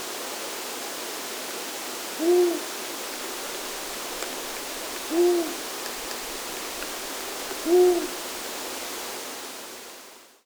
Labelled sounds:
Long-eared Owl (Asio otus)
- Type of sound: song